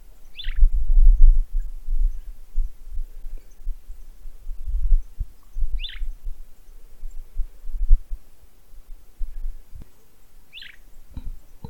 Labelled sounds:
Small-headed Elaenia (Elaenia sordida)
- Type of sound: call, song
- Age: adult
- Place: Itamonte, Minas Gerais, Brazil
- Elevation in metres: 2100
- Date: 2021-09-24 10:04